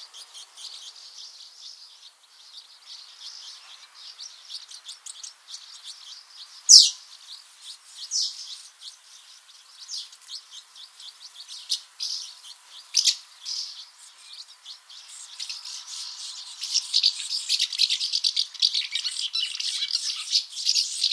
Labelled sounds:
Common House Martin (Delichon urbicum)